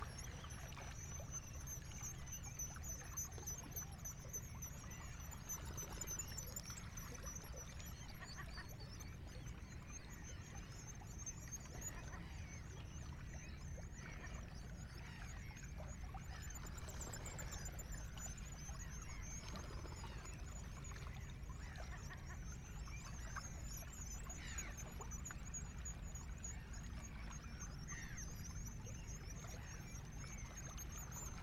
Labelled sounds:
Black Guillemot (Cepphus grylle)
- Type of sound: song
- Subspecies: grylle
- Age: adult
- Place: Hirsholmene, Frederikshavn, Denmark
- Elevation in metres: 0
- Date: 2022-06-04 10:45